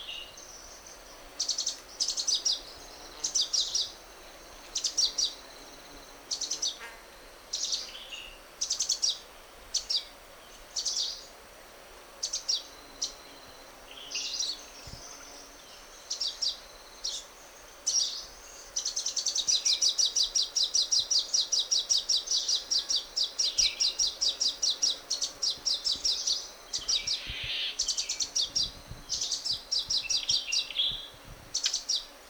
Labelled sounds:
Crimson-backed Sunbird (Leptocoma minima)
- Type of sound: call